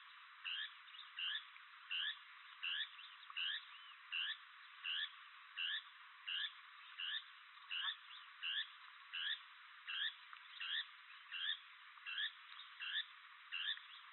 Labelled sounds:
Dusky Tapaculo (Scytalopus fuscus)
- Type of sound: song